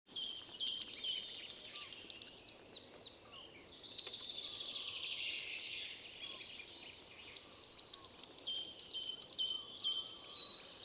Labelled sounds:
Eurasian Blue Tit (Cyanistes caeruleus)
- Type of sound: song
- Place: Amperna, Brevik, Västergötland, Sweden
- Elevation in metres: 90
- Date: 2011-05-07 08:07